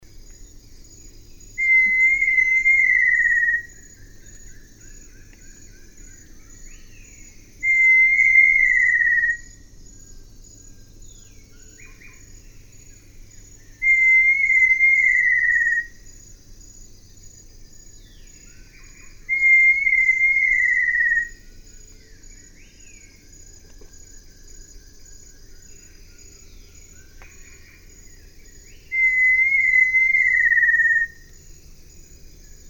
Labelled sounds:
Little Tinamou (Crypturellus soui)
- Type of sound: song
- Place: Ariquemes, Rondônia. 25km north of town, Brazil
- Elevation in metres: 110
- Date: 2003-04-01 06:19
- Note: terra firme forest fragment